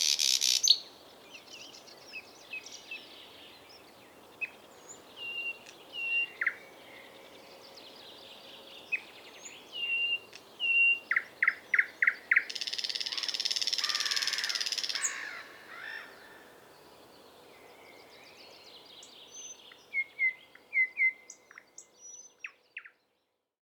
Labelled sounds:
Thrush Nightingale (Luscinia luscinia)
- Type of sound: song